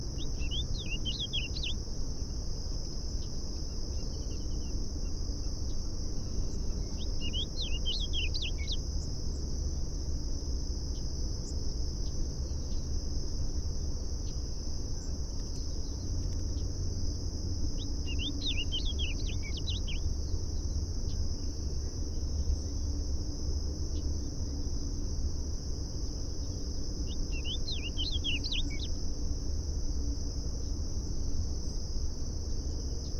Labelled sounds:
Grey-crowned Yellowthroat (Geothlypis poliocephala)
- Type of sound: song
- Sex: male
- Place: Minatitlan, refineria de SAnta Alejandrina, Veracruz, Mexico
- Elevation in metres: 40
- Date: 2016-02-26 08:30
- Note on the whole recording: wiltronics, quiet song